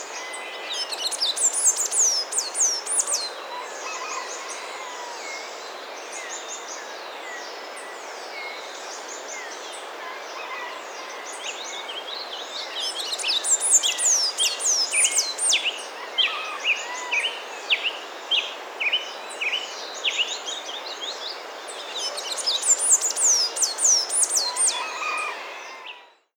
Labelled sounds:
Palm Tanager (Thraupis palmarum)
- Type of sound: dawn song
- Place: Ukuku Rural Lodge, Juntas, Ibague, Tolima, Colombia @ (4.5585, -75.3275), Colombia
- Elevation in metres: 1900
- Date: 2020-07-17 06:00